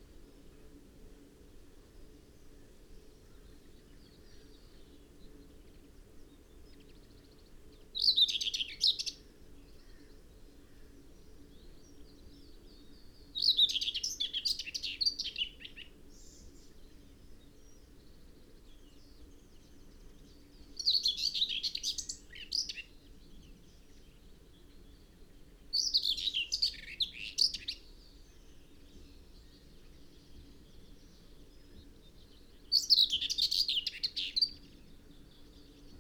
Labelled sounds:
Common Whitethroat (Curruca communis)
- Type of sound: song